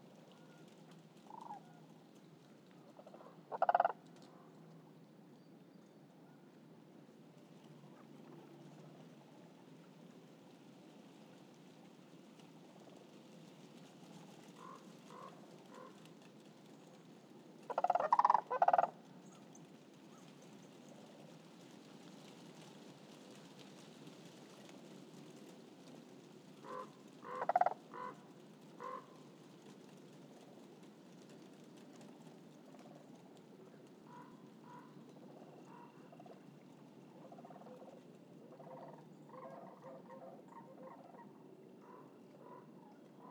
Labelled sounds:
Sandhill Crane (Antigone canadensis)
- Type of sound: call